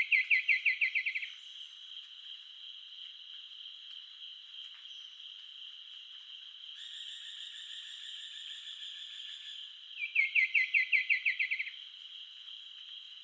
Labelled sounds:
Bicolored Antvireo (Dysithamnus occidentalis)
- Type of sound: song